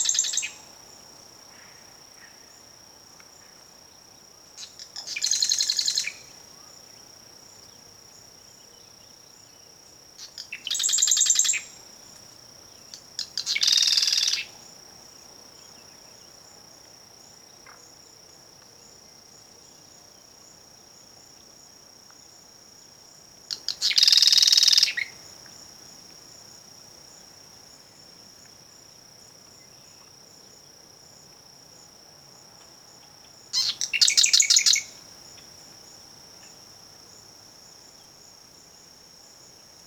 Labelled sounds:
Marsh Wren (Cistothorus palustris)
- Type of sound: call